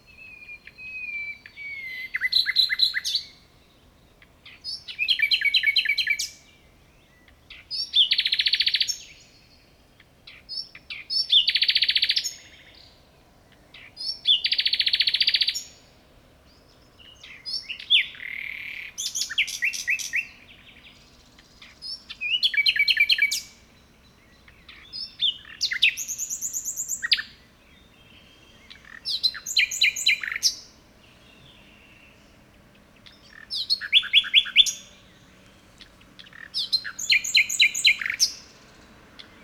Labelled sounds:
Common Nightingale (Luscinia megarhynchos)
- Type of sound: song